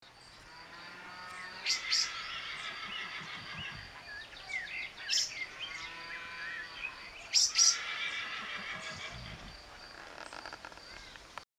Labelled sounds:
Fieldfare (Turdus pilaris)
- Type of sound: call
- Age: juvenile
- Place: Toky, Pidvolochys'kyi district, Ternopil's'ka oblast, Ukraine
- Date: 2016-05-29 12:27